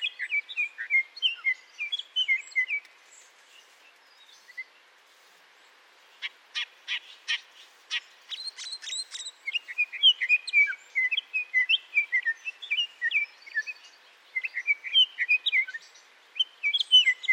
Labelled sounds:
Scott's Oriole (Icterus parisorum)
- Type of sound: subsong